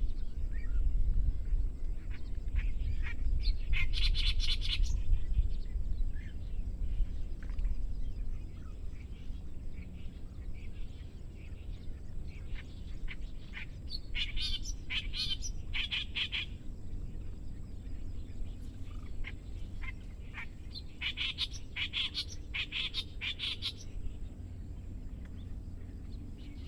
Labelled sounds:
Clamorous Reed Warbler (Acrocephalus stentoreus)
- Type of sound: song